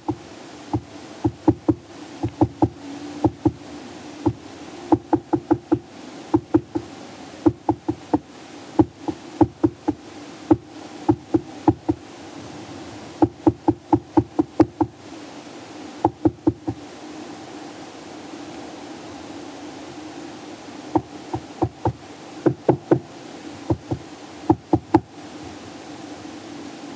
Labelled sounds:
Black Woodpecker (Dryocopus martius)
- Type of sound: drumming